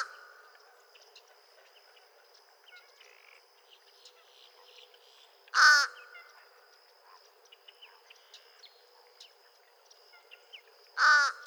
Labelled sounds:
Fish Crow (Corvus ossifragus)
- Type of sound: call